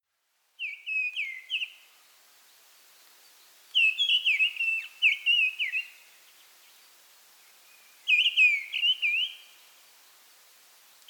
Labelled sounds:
Mistle Thrush (Turdus viscivorus)
- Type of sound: song
- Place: Montagna dei Fiori, AP, Italy
- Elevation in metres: 1100
- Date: 2017-04-23 08:00
- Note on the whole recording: Singing in a mixed coniferous wood